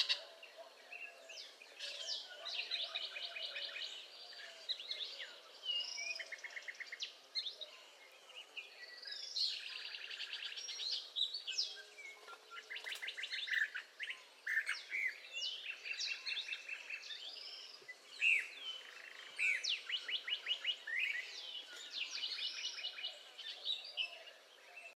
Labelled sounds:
Streak-backed Oriole (Icterus pustulatus)